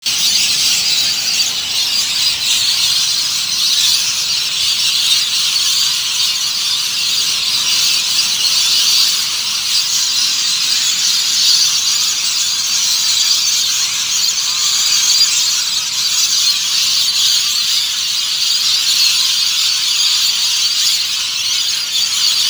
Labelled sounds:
Red-collared Lorikeet (Trichoglossus rubritorquis)
- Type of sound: call
- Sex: female, male
- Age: adult
- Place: Katherine, Katherine Municipality, Northern Territory, Australia
- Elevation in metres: 110
- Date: 2023-09-09 05:57
- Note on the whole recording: the wonderfully exuberant and raucously cheerful cacophony of hundreds of Red-collared Lorikeets waking up and leaving roost tree just on dawn